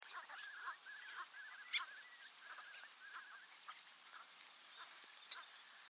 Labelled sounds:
Redwing (Turdus iliacus)
- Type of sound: flight call
- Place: Westerveld - Vlieland, Netherlands
- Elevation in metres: 0
- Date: 2012-10-22 10:00